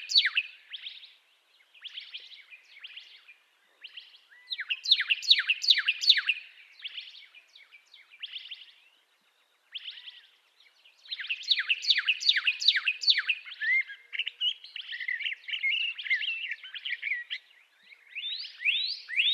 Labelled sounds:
Pyrrhuloxia (Cardinalis sinuatus)
- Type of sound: song